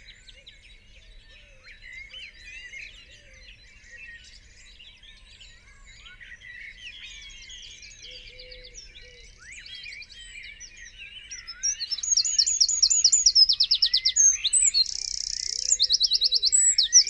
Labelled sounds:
Eurasian Wren (Troglodytes troglodytes)
- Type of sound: song